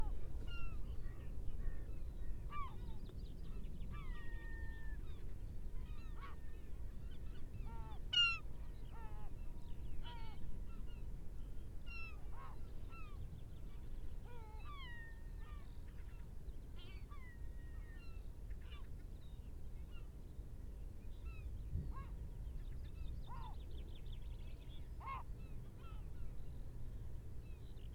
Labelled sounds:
European Herring Gull (Larus argentatus)
- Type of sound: call, flight call
- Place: Ryedale District (near Helperthorpe), North Yorkshire, England, United Kingdom
- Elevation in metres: 100
- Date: 2016-04-26 07:21
- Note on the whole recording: Herring gull calls ... not filtered ... parabolic ... background noise ... birds on ploughed field